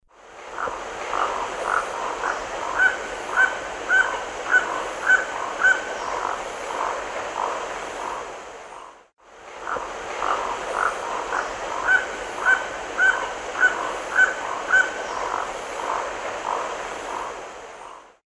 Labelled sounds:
Crimson-rumped Toucanet (Aulacorhynchus haematopygus)
- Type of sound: duet
- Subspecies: sexnotatus
- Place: Cotopaxi: Las Palmas-La Chala, Ecuador
- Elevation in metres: 1800